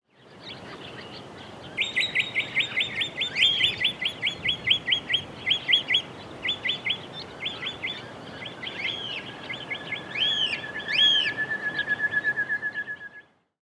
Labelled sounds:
Australian Ringneck (Barnardius zonarius)
- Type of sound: flight call
- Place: Paroo Darling National Park, New South Wales, Australia
- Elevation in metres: 120
- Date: 2020-09-02 07:30